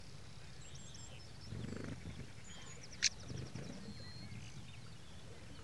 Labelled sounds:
European Stonechat (Saxicola rubicola)
- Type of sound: call
- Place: Derrynafinnia, County Cork, Ireland
- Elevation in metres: 0
- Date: 2022-05-14 08:00